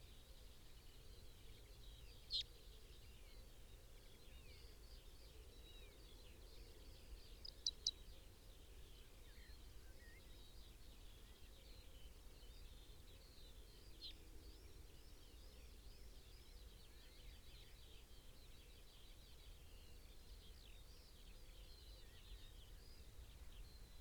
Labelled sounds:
Corn Bunting (Emberiza calandra)
- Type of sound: call